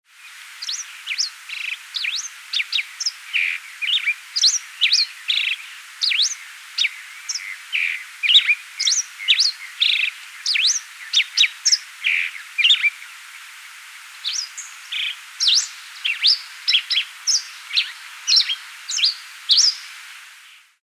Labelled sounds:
Black-and-chestnut Warbling Finch (Poospiza whitii)
- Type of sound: song
- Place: Capilla del Monte, Cordoba, Argentina
- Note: Sometimes considered a full species: 'Black-and-chestnut Warbling-Finch' From Birds Sounds of Southern South America by Lopez-Lanus (2008)